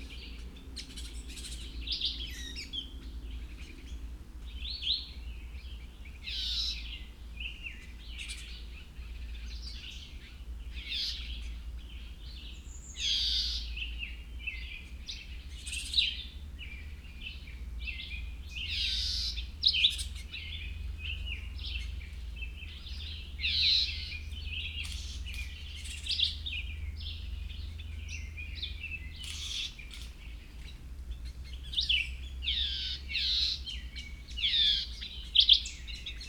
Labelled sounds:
Red-eyed Vireo (Vireo olivaceus)